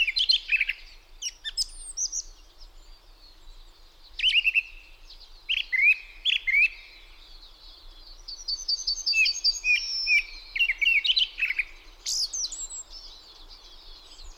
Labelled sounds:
Song Thrush (Turdus philomelos)
- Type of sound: song